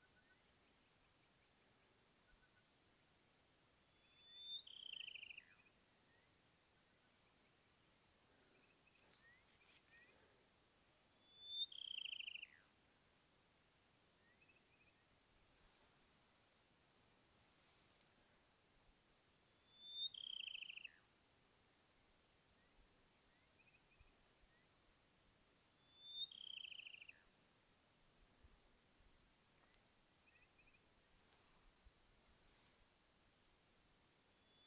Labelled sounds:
African Rock Pipit (Anthus crenatus)
- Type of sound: song